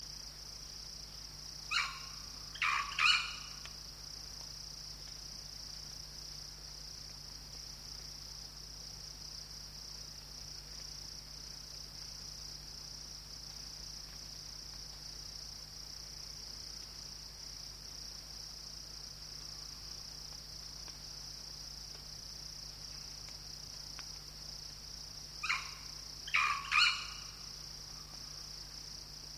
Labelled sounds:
Sri Lanka Junglefowl (Gallus lafayettii)
- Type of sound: song
- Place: Sinharaja, Sri Lanka
- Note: Previously published on AVoCet as AV5135. Certainty: 100%. ID determined by: not specifically indicated; recordist normally sees birds recorded and indicates if any question. GPS: Estimate from Google Earth. Recorded May 2-5, 1997